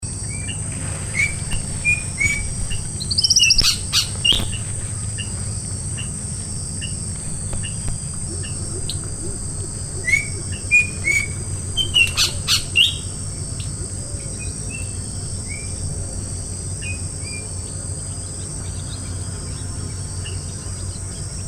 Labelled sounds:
Yellow Oriole (Icterus nigrogularis)
- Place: Arauca, Laguna Rodriguera, Colombia
- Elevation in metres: 100
- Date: 2012-06-05 08:52